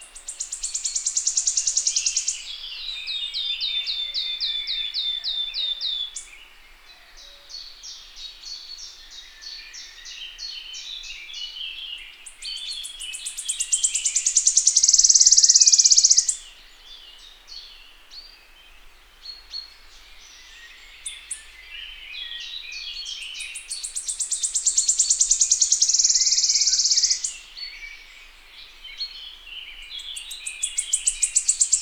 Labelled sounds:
Wood Warbler (Phylloscopus sibilatrix)
- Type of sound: song